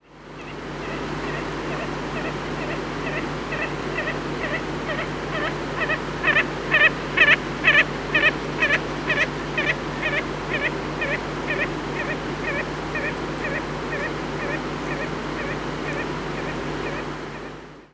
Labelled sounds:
Common Snipe (Gallinago gallinago)
- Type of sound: call, nocturnal flight call
- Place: Nävekvarn, Nyköping Municipality, Södermanlands län, Sweden
- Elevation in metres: 40
- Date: 2022-04-17 01:17